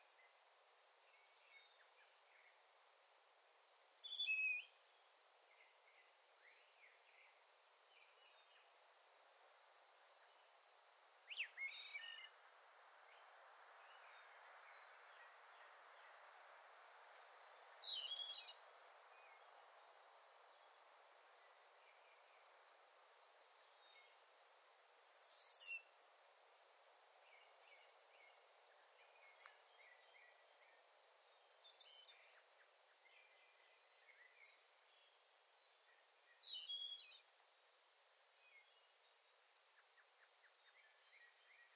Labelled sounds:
Ruddy-capped Nightingale-Thrush (Catharus frantzii)
- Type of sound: song